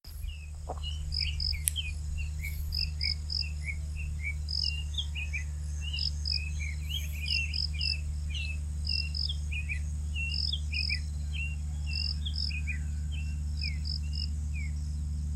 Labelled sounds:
African Thrush (Turdus pelios)
- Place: Bakoumba, Lekoko, Haut-Ogooue, Gabon
- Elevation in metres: 600
- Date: 2021-08-27 07:12